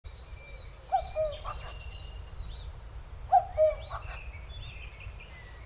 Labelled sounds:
Common Cuckoo (Cuculus canorus)
- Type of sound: flight call, song
- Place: río jándula, sierra de andújar, jaén, andalucía, Spain
- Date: 2017-04-19